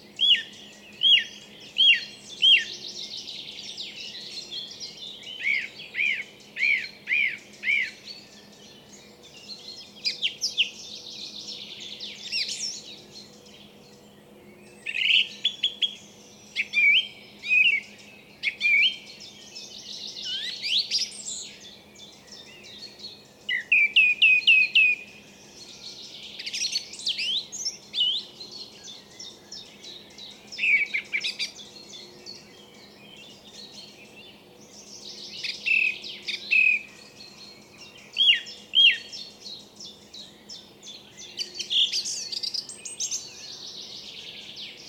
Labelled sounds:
Song Thrush (Turdus philomelos)
- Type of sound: song